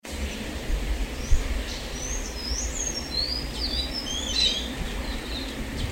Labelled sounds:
Sayaca Tanager (Thraupis sayaca)
- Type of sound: song
- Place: Interlagos, São Paulo, Brazil
- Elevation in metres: 800
- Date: 2011-01-23 10:00